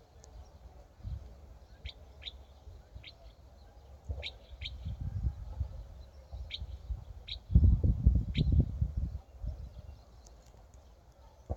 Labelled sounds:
Common Bulbul (Pycnonotus barbatus)
- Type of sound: song